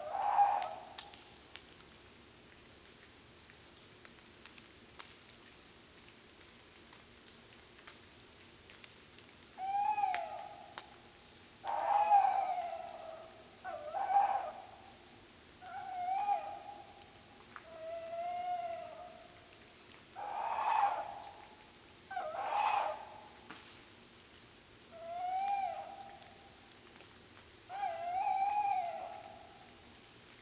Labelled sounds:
Tawny Owl (Strix aluco)